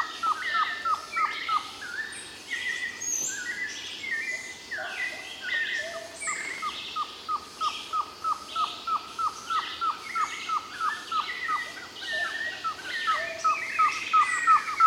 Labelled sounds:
Surucua Trogon (Trogon surrucura)
- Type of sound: song